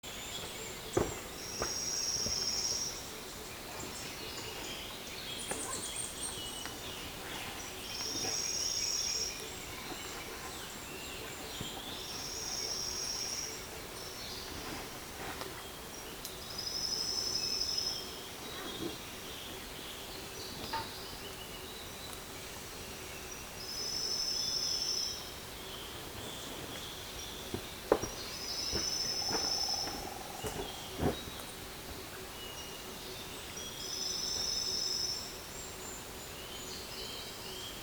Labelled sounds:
Pale-legged Leaf Warbler (Phylloscopus tenellipes)
- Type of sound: song
- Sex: male
- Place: Linevichi, gorod Ussuriysk, Primorskiy kray, Russian Federation
- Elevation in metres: 120
- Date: 2015-06-20 07:30